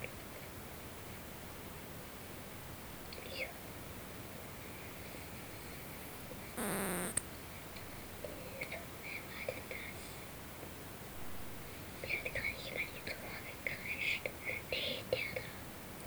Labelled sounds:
Poecilimon pulcher
- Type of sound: calling song
- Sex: male
- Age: adult
- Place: Aydin, Dilek Yarimadasi Milli Parki (ca. 20 km wsw Söke) (27° 12' E, 37° 42' N), elev. 5 m, coll. K.-G. Heller, location: loc_HEL00002, Turkey
- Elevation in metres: 5
- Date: 2000-06-11
- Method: studio recording
- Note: original filename: POPU0002.wav